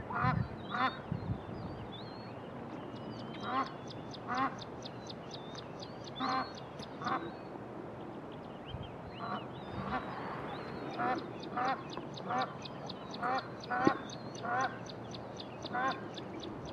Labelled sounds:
Egyptian Goose (Alopochen aegyptiaca)
- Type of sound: call
- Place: Grahamstown, Western District, Eastern Cape, South Africa
- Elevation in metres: 550
- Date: 2019-04-28 11:00
- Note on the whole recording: Two geese seen calling from a small farm dam on a calm warm autumn morning. They fly off towards the end of the sound clip